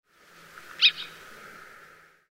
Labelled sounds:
Striolated Bunting (Emberiza striolata)
- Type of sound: call
- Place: Muscat, Muscat Governorate, Oman
- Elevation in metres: 90
- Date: 2013-12-28 11:30
- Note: Bird flying overhead in arid hills East of Muscat. Recording equipment: Telinga Pro 7 Stereo Dat Mic, Sounddevices 702